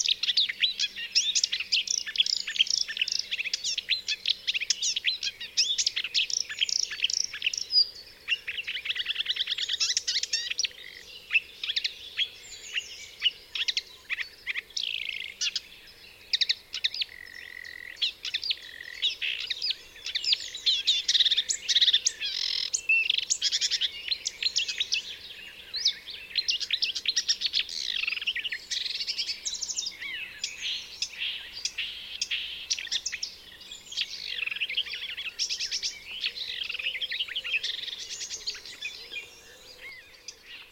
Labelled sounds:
Marsh Warbler (Acrocephalus palustris)